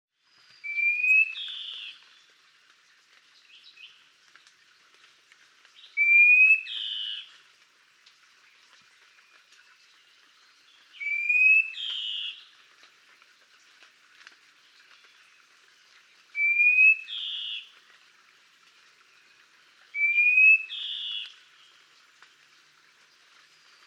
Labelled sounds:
Marbled Wren-Babbler (Turdinus marmoratus)
- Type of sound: song
- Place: Base of Old road to Fraser's Hill. The Gap, Pahang, Malaysia
- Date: 2014-05-27 08:15